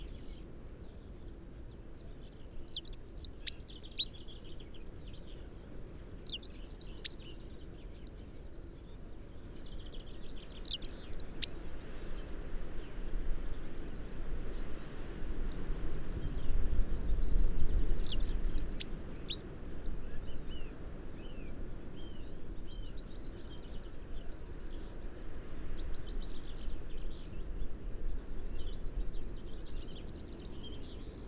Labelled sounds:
Dunnock (Prunella modularis)
- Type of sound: song
- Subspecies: occidentalis
- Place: Ryedale District(near Helperthorpe), North Yorkshire, England, United Kingdom
- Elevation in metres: 80
- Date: 2021-02-25 07:28